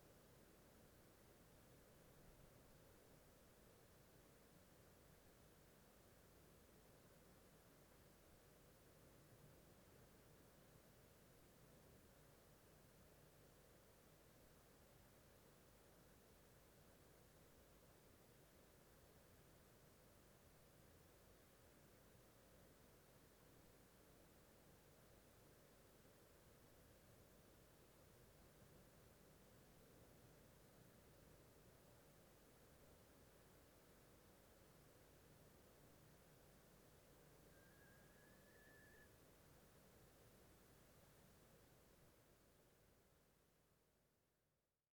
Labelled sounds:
Western Barn Owl (Tyto alba)
- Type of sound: call